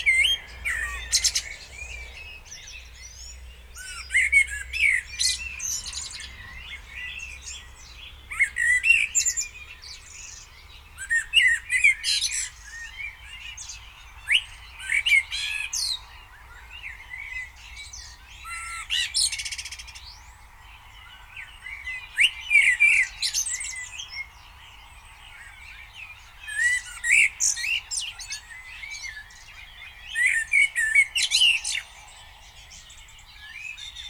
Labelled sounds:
Common Blackbird (Turdus merula)
- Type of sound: song